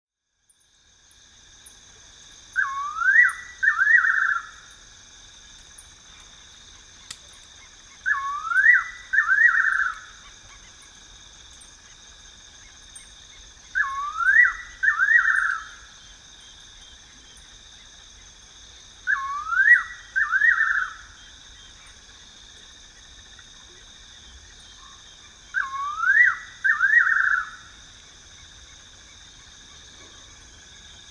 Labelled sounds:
Fiery-necked Nightjar (Caprimulgus pectoralis)
- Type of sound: song
- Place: Kafue National Park, Zambia
- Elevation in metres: 1100
- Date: 2023-08-24 20:30